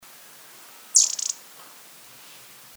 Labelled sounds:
Cinnamon Flycatcher (Pyrrhomyias cinnamomeus)
- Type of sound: song
- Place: Lucmapampa - Santa Teresa (Cusco), Peru
- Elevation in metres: 1900
- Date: 2019-10-12 08:32